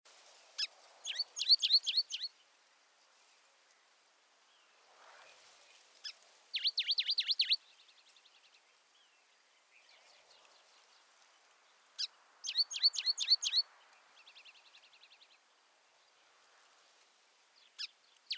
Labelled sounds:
Canyon Towhee (Melozone fusca)
- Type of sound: song
- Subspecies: mesoleuca
- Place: Portal, Arizona, United States
- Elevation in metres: 1400
- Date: 2011-06-27 04:58
- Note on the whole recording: Individual No 2, 1st cut